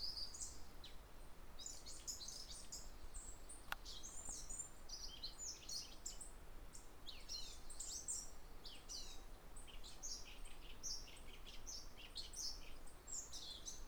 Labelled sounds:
Asian Brown Flycatcher (Muscicapa dauurica)
- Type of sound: song